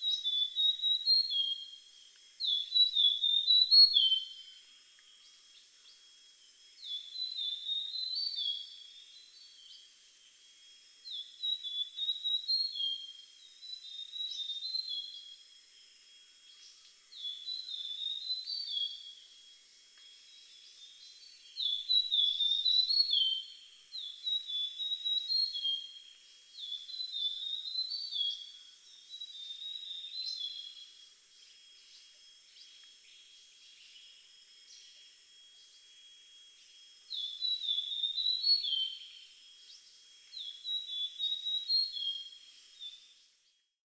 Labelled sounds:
Brown Fulvetta (Alcippe brunneicauda)